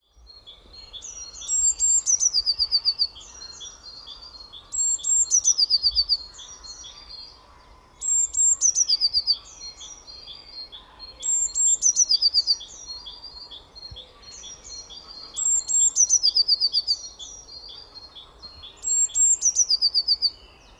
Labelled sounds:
Eurasian Blue Tit (Cyanistes caeruleus)
- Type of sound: song
- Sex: male
- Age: adult
- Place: King's Lynn and West Norfolk District (near Bawsey), Norfolk, England, United Kingdom
- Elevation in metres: 10
- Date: 2022-04-30 05:30